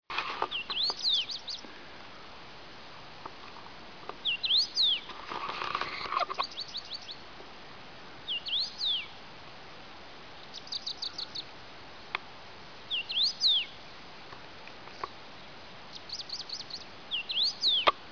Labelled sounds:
Common Rosefinch (Carpodacus erythrinus)
- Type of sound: song
- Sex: male
- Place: Lianhuashan, Ganan, Gansu, China
- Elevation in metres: 3100
- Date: 2012-07-19 11:30
- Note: sub-adult male with female plumage singing on tree top